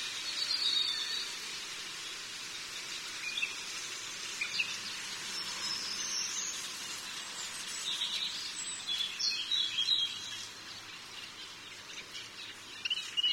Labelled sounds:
African Reed Warbler (Acrocephalus baeticatus)
- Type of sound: song